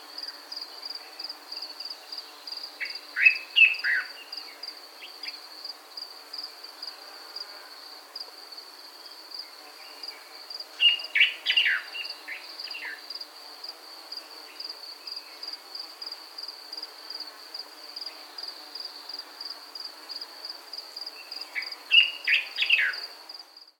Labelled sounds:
White-spectacled Bulbul (Pycnonotus xanthopygos)
- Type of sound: song